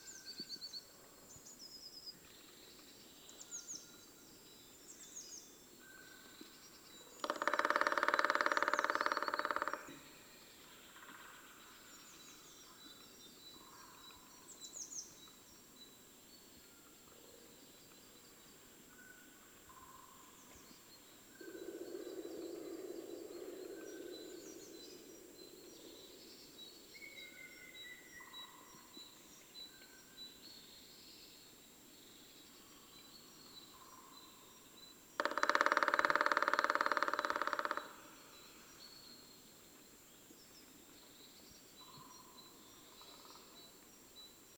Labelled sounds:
Black Woodpecker (Dryocopus martius)
- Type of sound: drumming